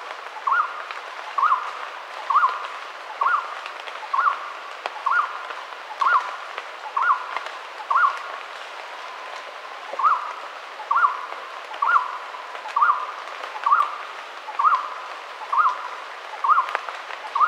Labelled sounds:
Golden-throated Barbet (Psilopogon franklinii)
- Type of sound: song